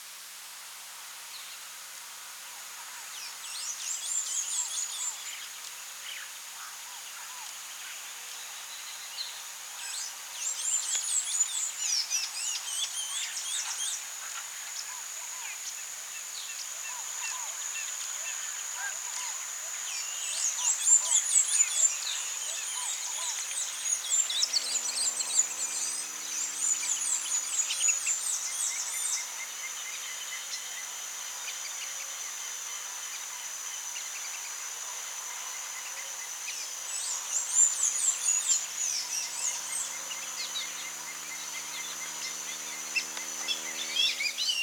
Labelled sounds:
Blue-grey Tanager (Thraupis episcopus)
- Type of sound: song
- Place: Finca La Bretaña, Vereda Guaracuara, San Luis de Palenque, Casanare, Colombia
- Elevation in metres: 190
- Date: 2012-07-13 09:00
- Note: Bosque de Galeria.Reference:OHMJPLB1521